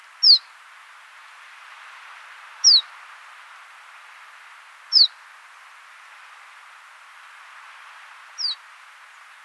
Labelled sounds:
Iberian Chiffchaff (Phylloscopus ibericus)
- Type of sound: call
- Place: Albufeira, Albufeira, Faro, Portugal
- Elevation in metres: 20
- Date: 2021-03-01 15:18
- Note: Same bird as XC626781